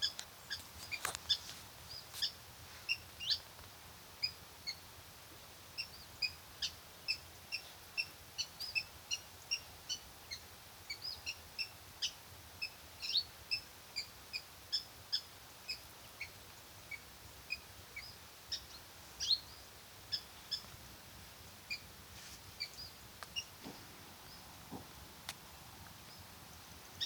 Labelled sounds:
Water Rail (Rallus aquaticus)
- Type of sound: call